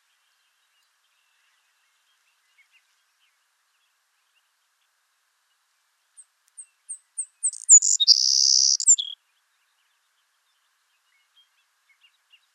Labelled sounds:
Savannah Sparrow (Passerculus sandwichensis)
- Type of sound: song